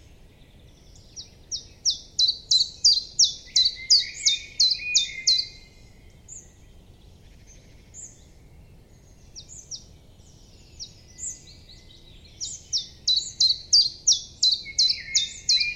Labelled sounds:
Common Chiffchaff (Phylloscopus collybita)
- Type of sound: song